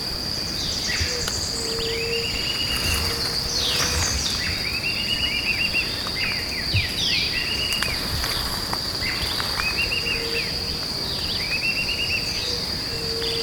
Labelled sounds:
Sibilant Sirystes (Sirystes sibilator)
- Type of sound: song
- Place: PP Urugua-i, Misiones, Argentina
- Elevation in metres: 320
- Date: 2018-12-01 07:30